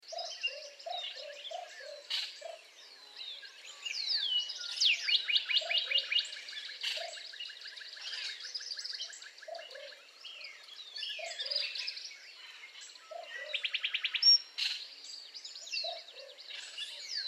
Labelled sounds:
Streak-backed Oriole (Icterus pustulatus)
- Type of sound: call, song
- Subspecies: microstictus
- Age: adult
- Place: Arroyo Uvalama, Álamos, Sonora, Mexico
- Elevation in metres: 400
- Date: 2019-07-27 05:30
- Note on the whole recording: scattered sharp pink notes, short, hard rattles, and days songs